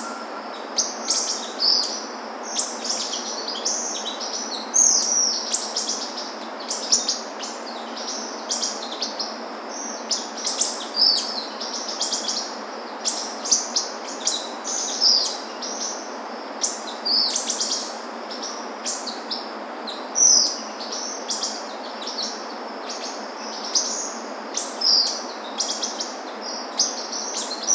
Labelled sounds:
Olive-green Tanager (Orthogonys chloricterus)